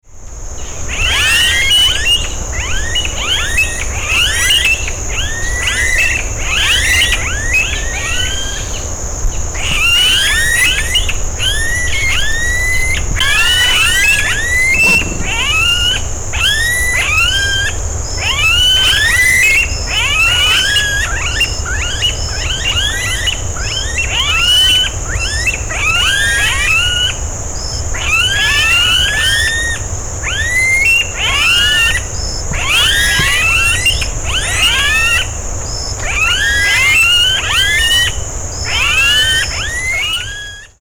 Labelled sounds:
Smooth-billed Ani (Crotophaga ani)
- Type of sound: song
- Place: Brazil Comandatuba Island, Una, Bahia, Brazil
- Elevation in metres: 0
- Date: 2009-01-30